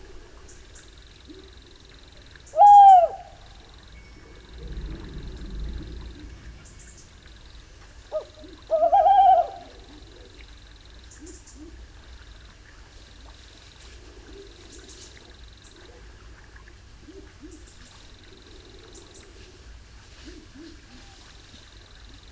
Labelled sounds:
Tawny Owl (Strix aluco)
- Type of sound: song